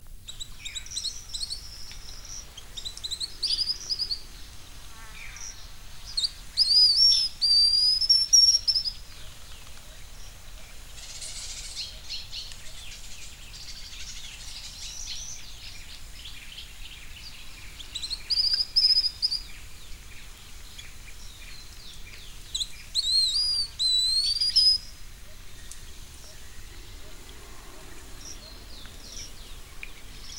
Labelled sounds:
White-naped Xenopsaris (Xenopsaris albinucha)
- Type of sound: song
- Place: Lagoa Grande area, Pernambuco, Brazil
- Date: 2004-01-28 06:15
- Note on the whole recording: ID certainty 100%. (Archiv. tape 303 side A track 35 seq. A)